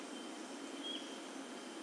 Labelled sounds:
Mistletoe Tyrannulet (Zimmerius parvus)
- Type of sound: call
- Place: Plantation Road, Panama Province, Panama
- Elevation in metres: 120
- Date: 2021-03-25 09:00